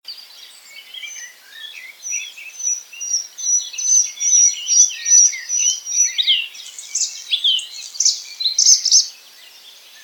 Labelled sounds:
Bluethroat (Luscinia svecica)
- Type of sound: song
- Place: Geel, Antwerpen, Vlaanderen, Belgium
- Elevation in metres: 20
- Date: 2018-04-16 08:00